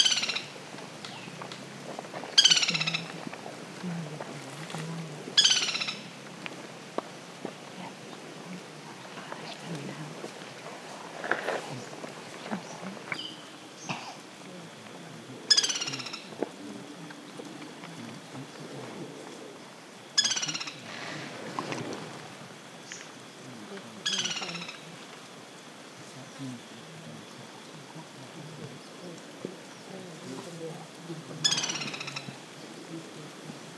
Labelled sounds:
White-naped Woodpecker (Chrysocolaptes festivus)
- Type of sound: call